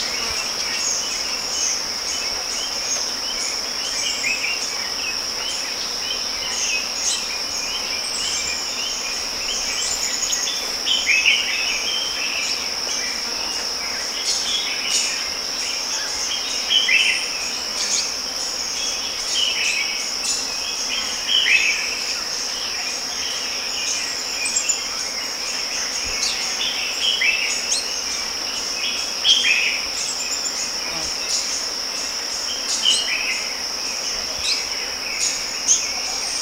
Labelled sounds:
Common Bulbul (Pycnonotus barbatus)
- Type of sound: song